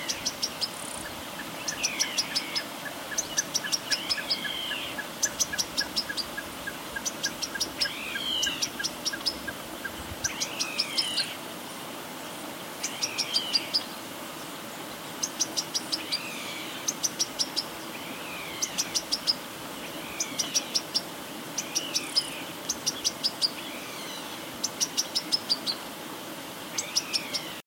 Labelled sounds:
Ashy Flycatcher (Muscicapa caerulescens)
- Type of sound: song
- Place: Port Alfred, Western District, Eastern Cape, South Africa
- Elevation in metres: 70
- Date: 2015-04-25 12:30
- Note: Birds singing in response to call up from a tree top near a stream